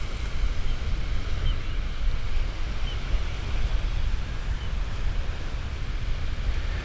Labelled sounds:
Piping Plover (Charadrius melodus)
- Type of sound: call
- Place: Sandy Hook, Monmouth Co., NJ, United States
- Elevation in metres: 0
- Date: 2022-07-22 08:00